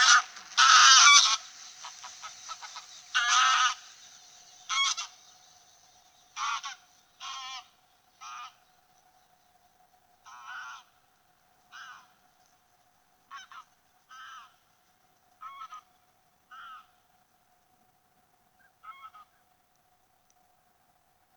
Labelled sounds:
Greylag Goose (Anser anser)
- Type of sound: flight call